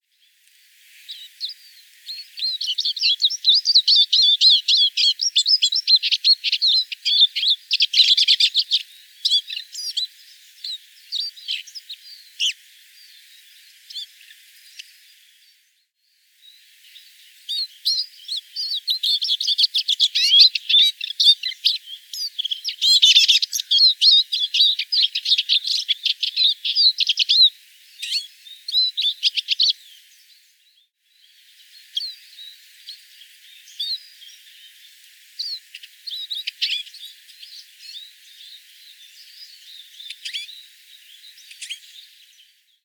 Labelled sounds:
Eurasian Siskin (Spinus spinus)
- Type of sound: call, song
- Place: Heide-Ruesdorfer Moor, Dithmarschen, Schleswig-Holstein, Germany
- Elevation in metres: 3
- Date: 2012-02-20
- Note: in a alder group in degenerated bog. Bird first singing alone, than making a few calls. Parts with pauses omitted. Same group as XC95089 and XC95091